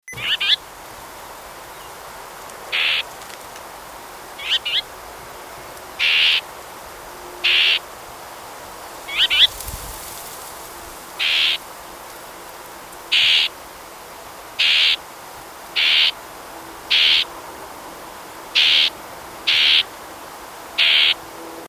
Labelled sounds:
Common Whitethroat (Curruca communis)
- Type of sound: call
- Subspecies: communis
- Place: Ferry Lane, Rainham, Essex, United Kingdom
- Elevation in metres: 1
- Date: 2009-07-18 08:15